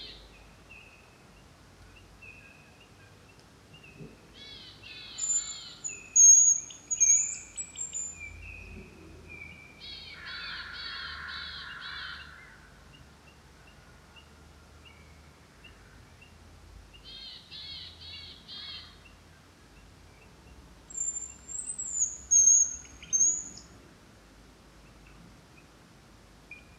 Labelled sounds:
Hazel Grouse (Tetrastes bonasia)
- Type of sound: song